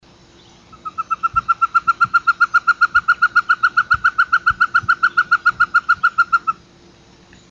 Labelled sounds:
Pacific Pygmy Owl (Glaucidium peruanum)
- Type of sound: song
- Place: Refugio de Vida Silvestre Laquipampa, Peru
- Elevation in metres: 350
- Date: 2008-07-12 7:00